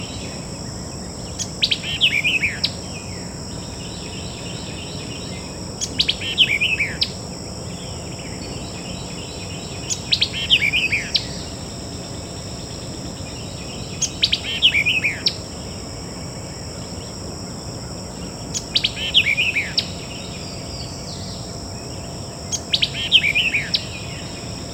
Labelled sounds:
White-eyed Vireo (Vireo griseus)
- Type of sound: song
- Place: Cottonton, Russell County, Alabama, United States
- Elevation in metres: 80
- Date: 2016-04-30 07:00